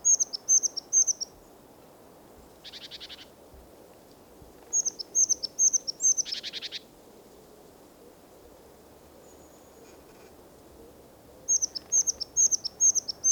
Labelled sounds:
European Crested Tit (Lophophanes cristatus)